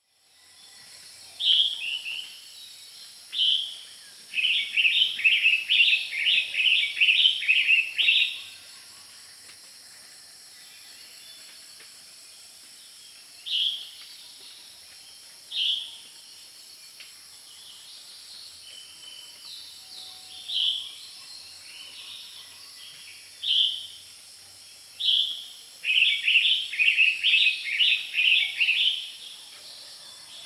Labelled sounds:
Yellow-bellied Bulbul (Alophoixus phaeocephalus)
- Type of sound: call, song
- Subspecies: phaeocephalus
- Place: Ulu Muda, Kedah (nr Earth Lodge), Malaysia
- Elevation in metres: 120
- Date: 2018-03-21 08:00